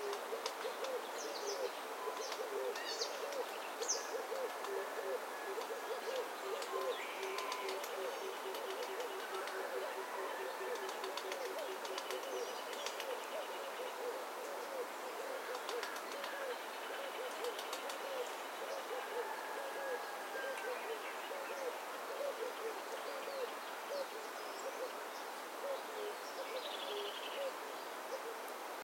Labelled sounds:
Abyssinian Woodpecker (Dendropicos abyssinicus)